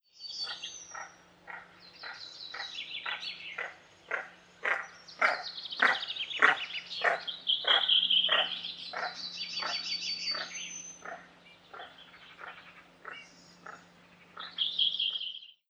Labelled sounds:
Common Merganser (Mergus merganser)
- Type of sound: flight call
- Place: Holmö by, Västerbottens län, Sweden
- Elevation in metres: 10
- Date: 2021-06-24 06:00